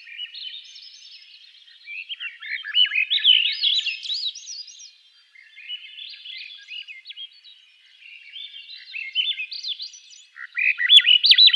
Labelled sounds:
Swainson's Thrush (Catharus ustulatus)
- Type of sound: song